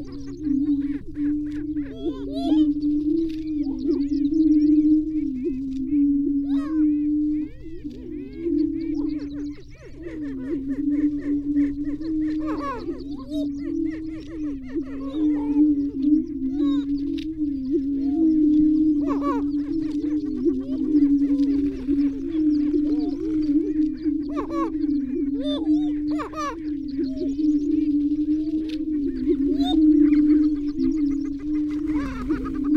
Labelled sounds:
Greater Prairie Chicken (Tympanuchus cupido)
- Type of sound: display